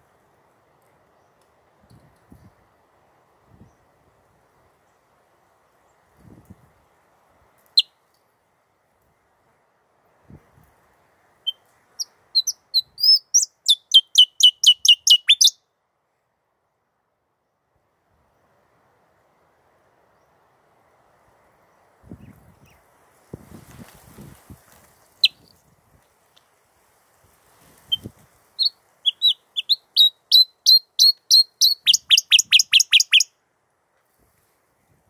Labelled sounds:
Noisy Scrubbird (Atrichornis clamosus)
- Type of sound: song